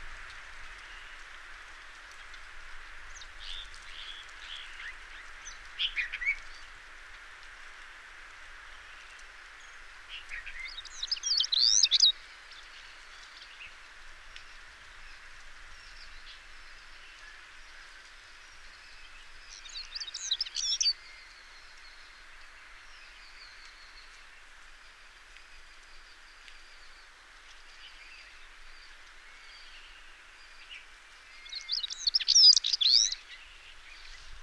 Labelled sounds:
Siberian Stonechat (Saxicola maurus)
- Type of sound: song